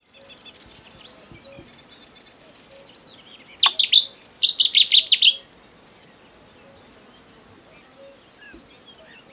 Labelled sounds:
Cetti's Warbler (Cettia cetti)
- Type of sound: song
- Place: Arrondissement du Blanc (near Saint-Michel-en-Brenne), Indre, Centre-Val de Loire, France
- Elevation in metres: 90
- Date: 2022-05-27 11:30